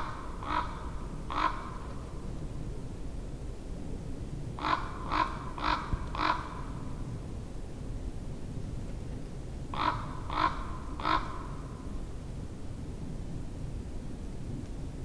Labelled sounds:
Northern Raven (Corvus corax)